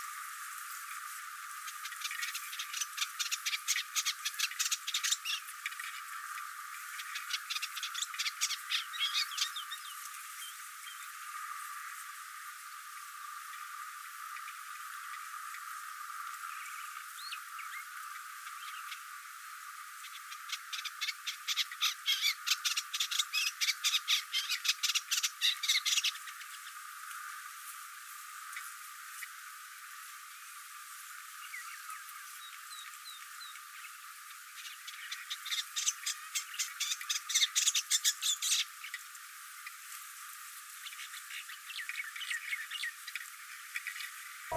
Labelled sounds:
Eastern Olivaceous Warbler (Iduna pallida)
- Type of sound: song